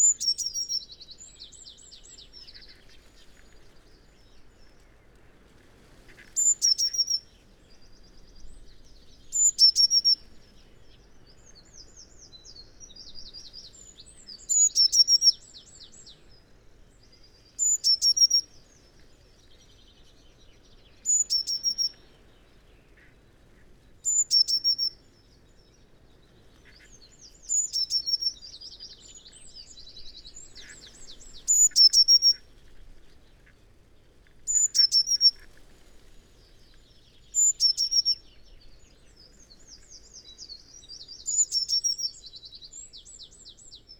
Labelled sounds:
Eurasian Blue Tit (Cyanistes caeruleus)
- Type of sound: call